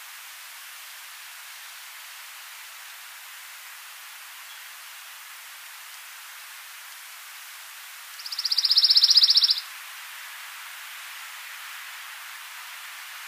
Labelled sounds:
Pine Warbler (Setophaga pinus)
- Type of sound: song